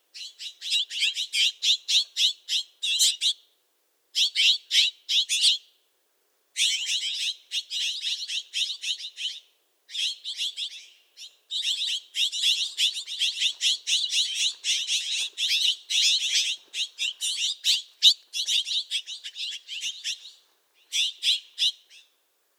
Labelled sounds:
Mexican Jay (Aphelocoma wollweberi)
- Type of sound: call